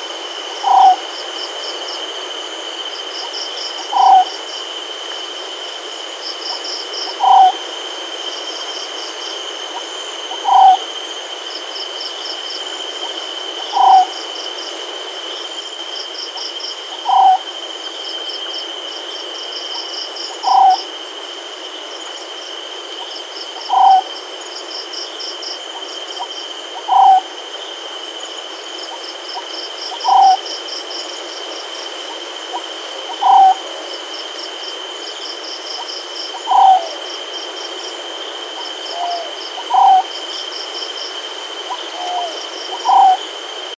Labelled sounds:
Oriental Scops Owl (Otus sunia)
- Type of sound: song